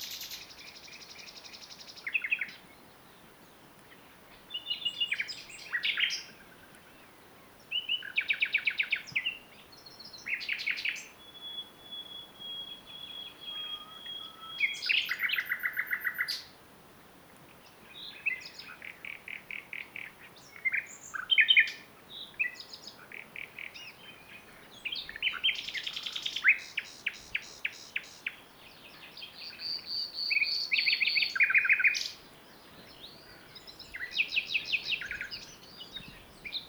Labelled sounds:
Common Nightingale (Luscinia megarhynchos)
- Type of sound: song